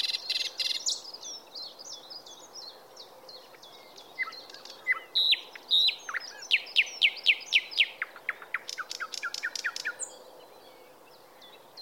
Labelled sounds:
Thrush Nightingale (Luscinia luscinia)
- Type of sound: song